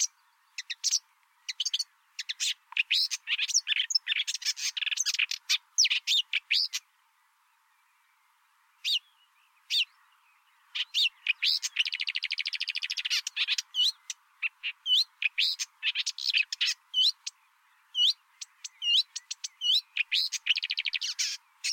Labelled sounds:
Marsh Warbler (Acrocephalus palustris)
- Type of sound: song